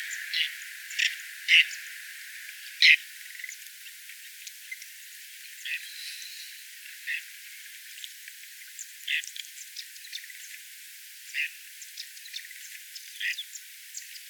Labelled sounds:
Whiskered Tern (Chlidonias hybrida)
- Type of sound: flight call
- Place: Ngorongoro, Arusha Region, Tanzania
- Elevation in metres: 1700
- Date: 2018-06-10 11:30